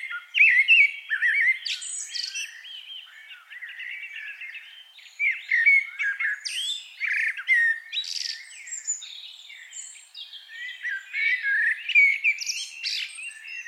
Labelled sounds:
Common Blackbird (Turdus merula)
- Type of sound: song